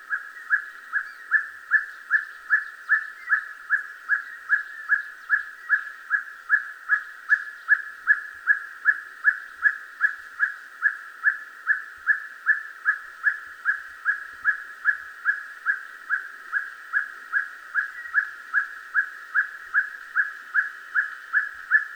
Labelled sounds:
Emerald Toucanet (Aulacorhynchus prasinus)
- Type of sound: song